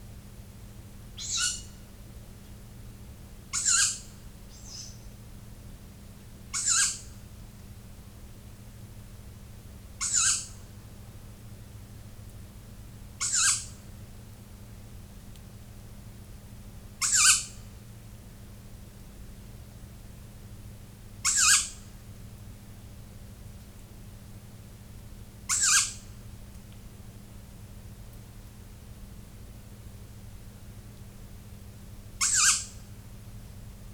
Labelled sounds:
Tawny Owl (Strix aluco)
- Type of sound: begging call